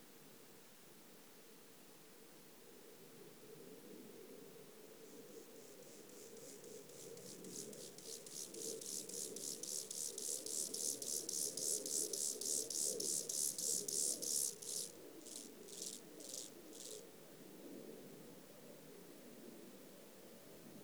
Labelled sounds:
Chorthippus mollis
- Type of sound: calling song